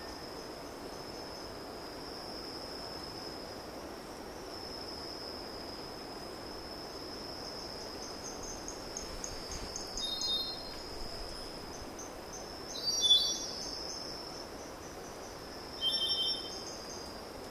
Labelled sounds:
Andean Solitaire (Myadestes ralloides)
- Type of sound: song